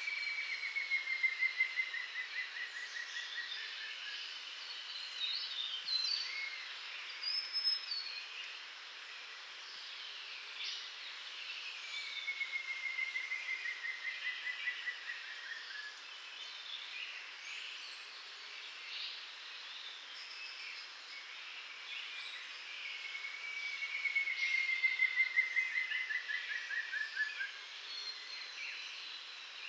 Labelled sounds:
Ivory-billed Woodcreeper (Xiphorhynchus flavigaster)